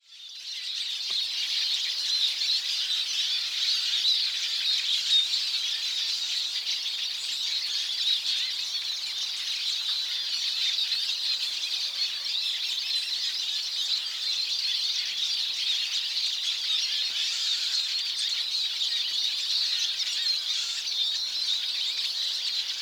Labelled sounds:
Eurasian Siskin (Spinus spinus)
- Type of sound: call, subsong
- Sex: female, male
- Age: adult
- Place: Acquapendente, Province of Viterbo, Lazio, Italy
- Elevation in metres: 400
- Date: 2024-03-07 15:00
- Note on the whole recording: Flock at feeders